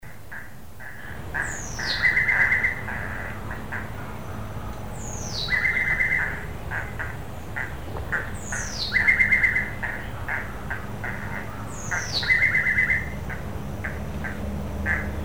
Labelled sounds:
White-breasted Wood Wren (Henicorhina leucosticta)
- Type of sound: song
- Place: Estacion La Pradera (parte alta), Municipio Don Matias, Antioquia, Colombia
- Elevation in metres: 1550
- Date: 2000-06-19 10:41